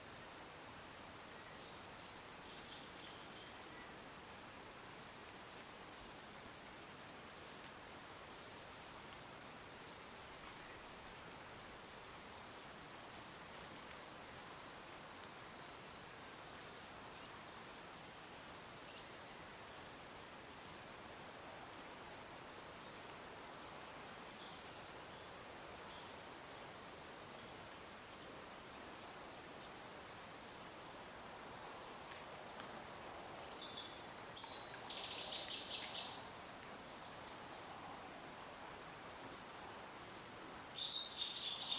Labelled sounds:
European Pied Flycatcher (Ficedula hypoleuca)
- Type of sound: call